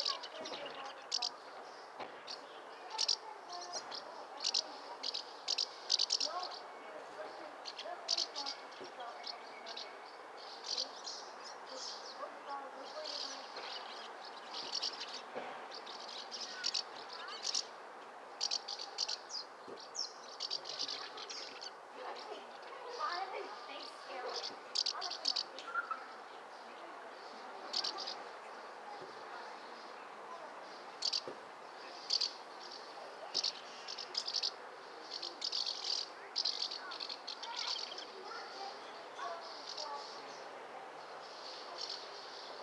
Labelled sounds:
Common House Martin (Delichon urbicum)
- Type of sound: flight call